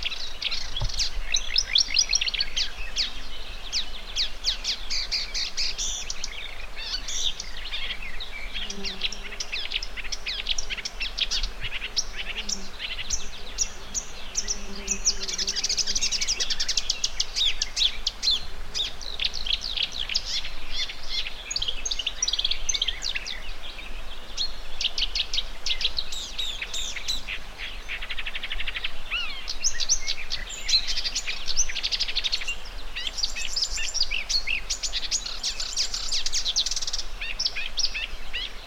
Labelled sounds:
Marsh Warbler (Acrocephalus palustris)
- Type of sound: song